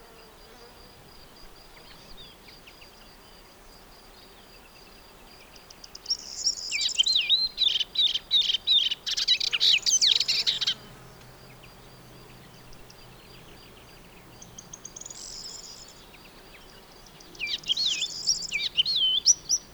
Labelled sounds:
Melodious Warbler (Hippolais polyglotta)
- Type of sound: song